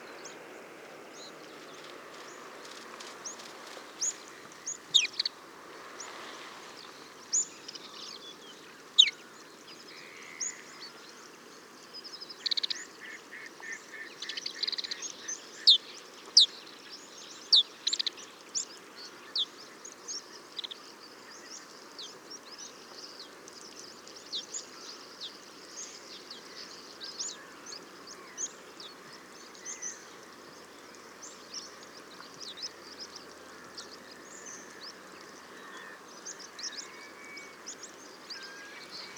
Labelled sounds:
Lapland Longspur (Calcarius lapponicus)
- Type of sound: call, flight call
- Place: Baie d'Authie, France
- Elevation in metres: 0
- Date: 2020-10-18 07:30